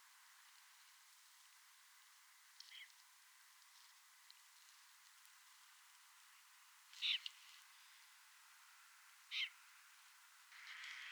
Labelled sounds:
Short-eared Owl (Asio flammeus)